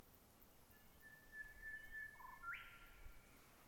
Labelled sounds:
Grey Shrikethrush (Colluricincla harmonica)
- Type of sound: song
- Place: Collins Road, Shire of Beverley, Western Australia, Australia
- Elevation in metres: 300
- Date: 2021-11-28 08:00
- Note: High-pass filter run at 200 Hz in Audacity to remove background noise. Weather clear (cloud cover <5%) and warm